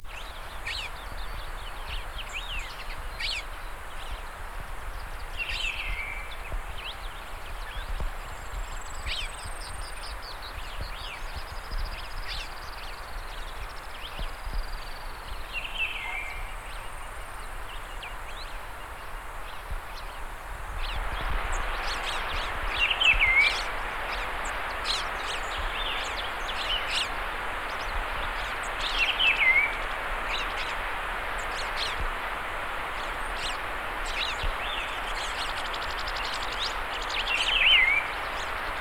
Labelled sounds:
Rufous-bellied Mountain Tanager (Pseudosaltator rufiventris)
- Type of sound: call
- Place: Cerro Tunari area, Bolivia
- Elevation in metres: 3000
- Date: 1994-12-28
- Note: ID certainty 100%. (Archiv. tape 26 side B track 30 seq. B)